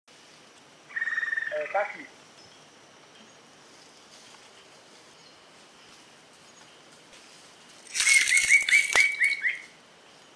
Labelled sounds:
Cream-colored Woodpecker (Celeus flavus)
- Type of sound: song
- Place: Britânia, Goiás, Brazil
- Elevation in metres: 280
- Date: 2018-08-25 8:53